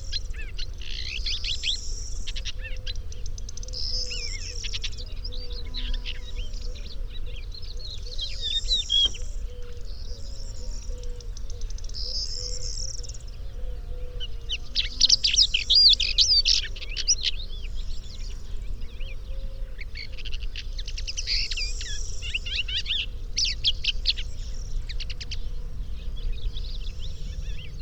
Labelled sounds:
Thekla's Lark (Galerida theklae)
- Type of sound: song